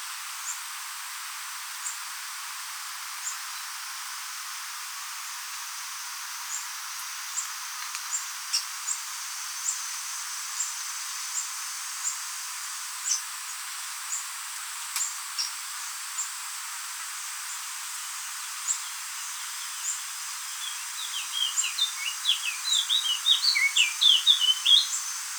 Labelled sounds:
Pemba White-eye (Zosterops vaughani)
- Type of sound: song